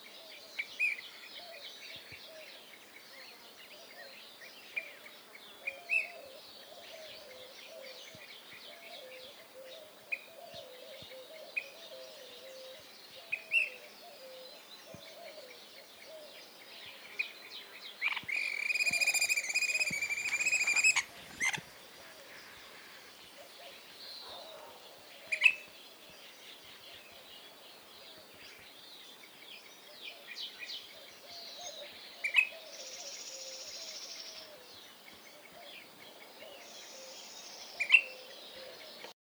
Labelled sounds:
Ash-throated Flycatcher (Myiarchus cinerascens)
- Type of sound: call